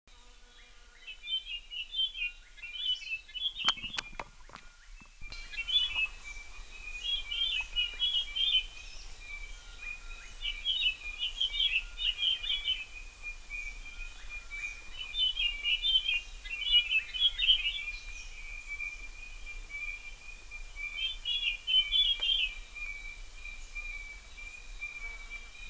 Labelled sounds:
Archer's Ground Robin (Cossypha archeri)
- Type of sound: song
- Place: Volcanoes National Park (near Ngiko), Musanze, North-Kivu, Rwanda
- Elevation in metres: 2900
- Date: 2013-11-10 08:36